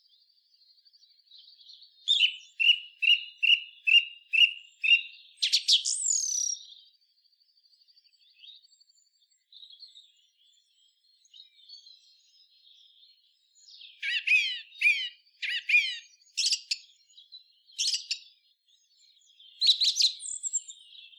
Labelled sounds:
Song Thrush (Turdus philomelos)
- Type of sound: song